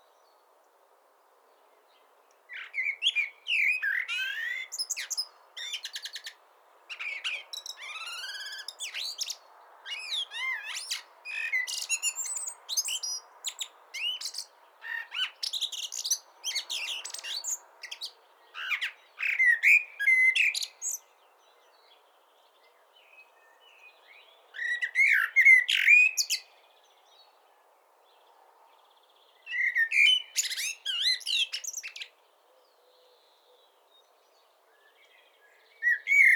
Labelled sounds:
Common Blackbird (Turdus merula)
- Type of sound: song